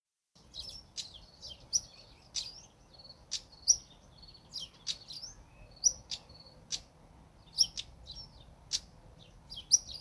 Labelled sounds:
European Stonechat (Saxicola rubicola)
- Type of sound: alarm call
- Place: Quelfes, Olhão, Faro, Portugal
- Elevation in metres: 0
- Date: 2022-03-21 18:00